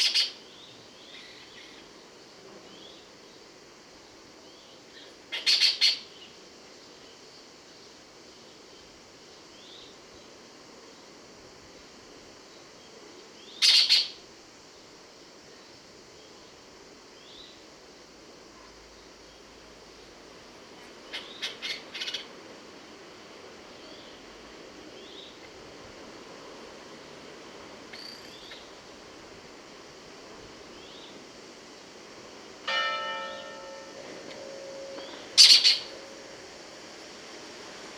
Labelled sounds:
Lesser Kestrel (Falco naumanni)